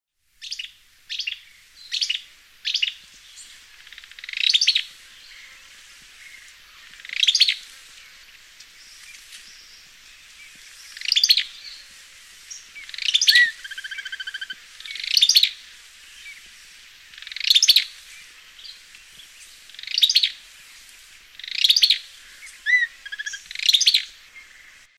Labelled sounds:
Tawny-crowned Pygmy Tyrant (Euscarthmus meloryphus)
- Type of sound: song
- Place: Canoabo area, Carabobo, Venezuela
- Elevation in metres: 200
- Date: 1997-03-16 11:00
- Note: ID certainty 100%. (Archiv. tape 56 side B track 1 seq. A)